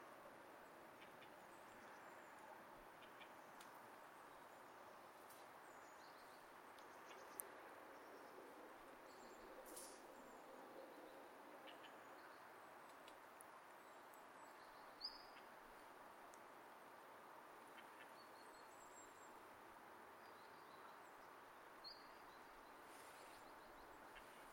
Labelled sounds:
Red-flanked Bluetail (Tarsiger cyanurus)
- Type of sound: call
- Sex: male
- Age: adult
- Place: Sieradz, Powiat sieradzki, Łódzkie, Poland
- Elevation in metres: 130
- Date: 2020-11-29 08:30